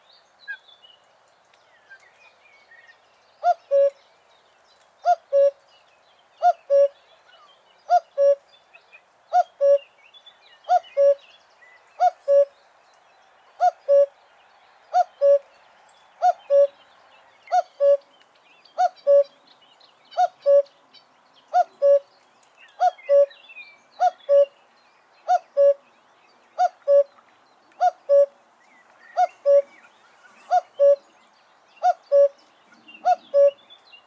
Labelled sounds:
Common Cuckoo (Cuculus canorus)
- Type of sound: song
- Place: Bernissart, Hainaut, Wallonie, Belgium
- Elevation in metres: 20
- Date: 2019-05-23 09:00